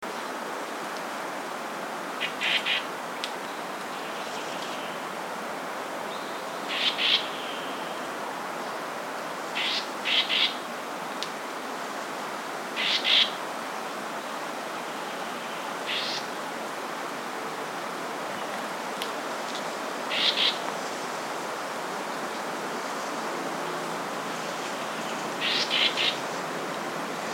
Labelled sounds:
Cape Batis (Batis capensis)
- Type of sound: call
- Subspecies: capensis
- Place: Harold Porter Botanical Gardens, Betty's Bay, South Africa
- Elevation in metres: 30
- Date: 2013-01-27 07:00